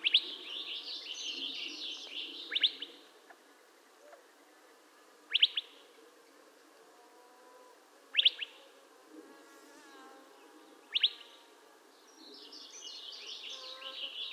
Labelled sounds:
Curve-billed Thrasher (Toxostoma curvirostre)